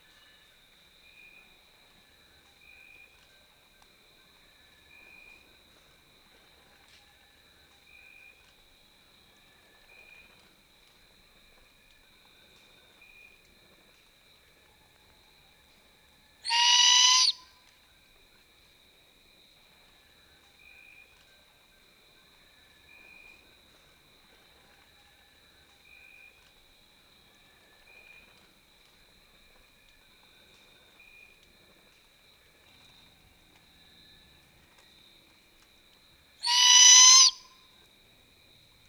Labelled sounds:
Cinereous Owl (Strix sartorii)
- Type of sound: call